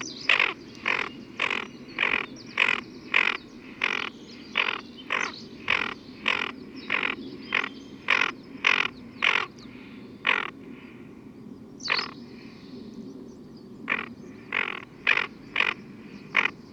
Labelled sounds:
Tufted Duck (Aythya fuligula)
- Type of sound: alarm call